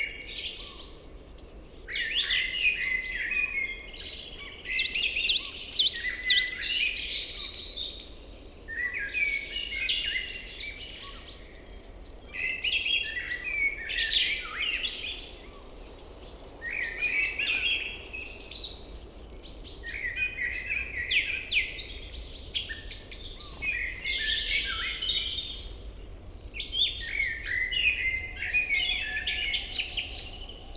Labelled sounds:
Coal Tit (Periparus ater)
- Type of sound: song
- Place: Tärnan, Uppland, Sweden
- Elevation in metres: 70
- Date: 2018-04-23 05:00